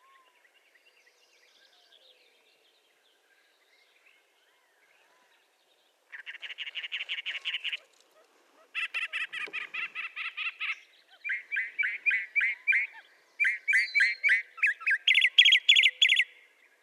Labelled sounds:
Northern Mockingbird (Mimus polyglottos)
- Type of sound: song